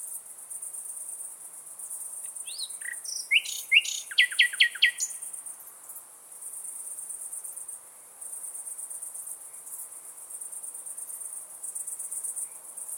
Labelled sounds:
Common Nightingale (Luscinia megarhynchos)
- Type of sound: song